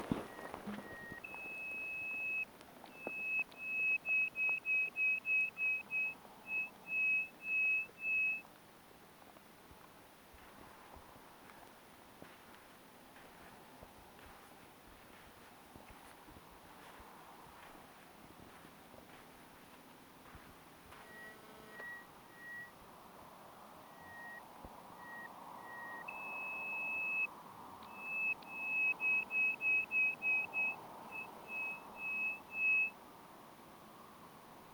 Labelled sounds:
Greater Hoopoe-Lark (Alaemon alaudipes)
- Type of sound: song
- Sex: male
- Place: Hassilabied, Errachidia Province, Drâa-Tafilalet, Morocco
- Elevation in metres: 750
- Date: 2022-02-26 09:00